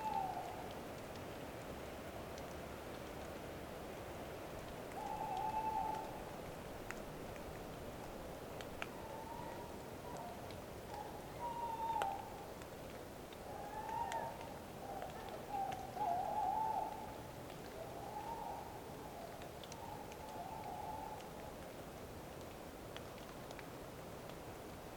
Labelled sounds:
Tawny Owl (Strix aluco)
- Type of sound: song